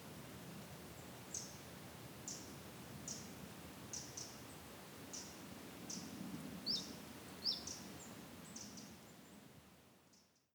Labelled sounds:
Common Chiffchaff (Phylloscopus collybita)